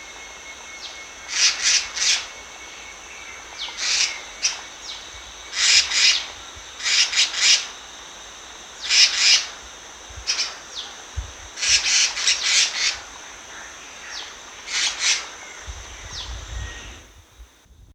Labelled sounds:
Black-naped Monarch (Hypothymis azurea)
- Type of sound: call